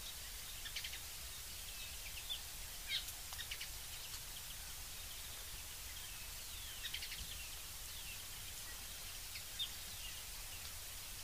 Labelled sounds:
Common Linnet (Linaria cannabina)